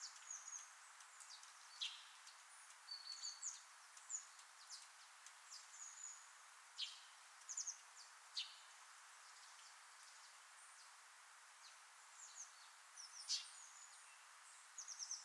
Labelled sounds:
Eurasian Tree Sparrow (Passer montanus)
- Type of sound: call
- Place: Hov, Uppsala, Uppsala län, Sweden
- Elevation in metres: 30
- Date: 2020-11-13 11:26